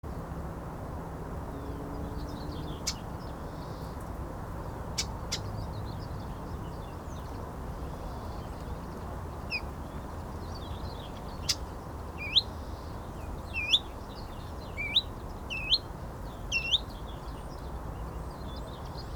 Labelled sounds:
Marsh Warbler (Acrocephalus palustris)
- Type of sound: call
- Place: Cheboksary, gorod Cheboksary, Республика Чувашская - Чувашия, Russian Federation
- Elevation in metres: 190
- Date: 2018-06-02 07:00